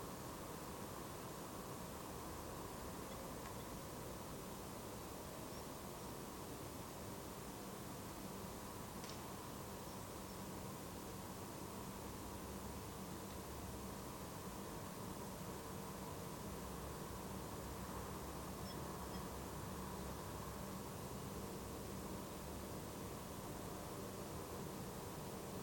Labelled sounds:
Eurasian Coot (Fulica atra)
- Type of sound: nocturnal flight call
- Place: Chesterton, Cambridge, United Kingdom
- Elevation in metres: 10
- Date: 2020-03-25 22:58